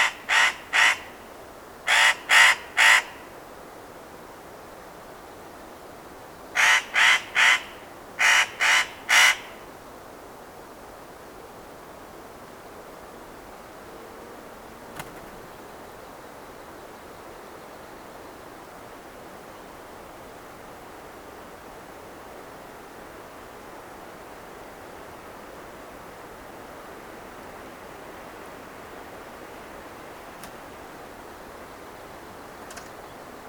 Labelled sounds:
Spotted Nutcracker (Nucifraga caryocatactes)